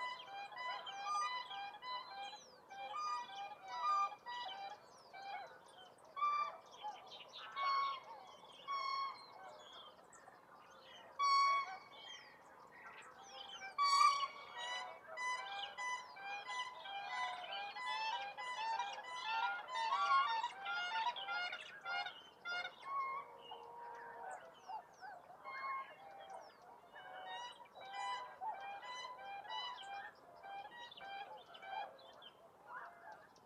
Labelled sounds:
Siberian Crane (Leucogeranus leucogeranus)